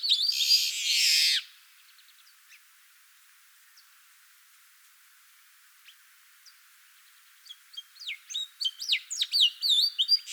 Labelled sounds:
Long-tailed Meadowlark (Leistes loyca)